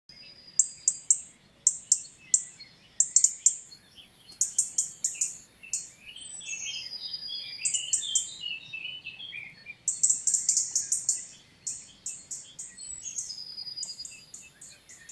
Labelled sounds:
European Robin (Erithacus rubecula)
- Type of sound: call
- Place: Dahme-Spreewald (near Heidesee), Brandenburg, Germany
- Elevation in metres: 40
- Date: 2018-05-08 04:36